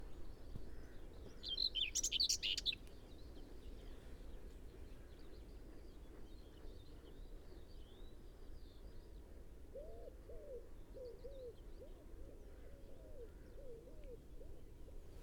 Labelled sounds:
Common Whitethroat (Curruca communis)
- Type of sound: song
- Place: Ryedale District (near Weaverthorpe), North Yorkshire, England, United Kingdom
- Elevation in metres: 110
- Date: 2017-05-03 06:17